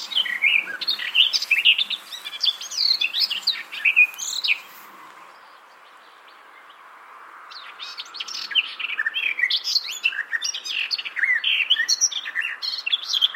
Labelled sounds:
Garden Warbler (Sylvia borin)
- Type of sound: song